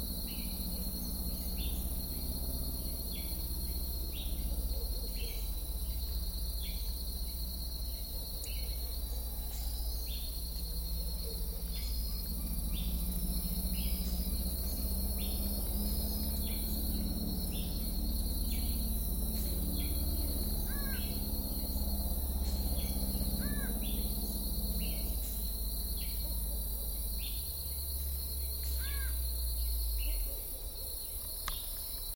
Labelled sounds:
Ruby-crowned Tanager (Tachyphonus coronatus)
- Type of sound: song